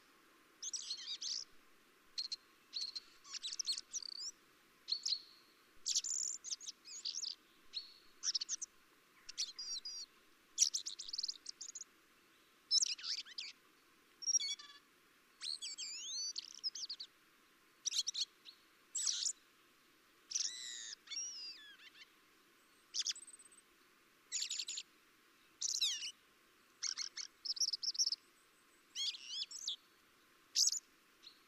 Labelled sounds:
Common Blackbird (Turdus merula)
- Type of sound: song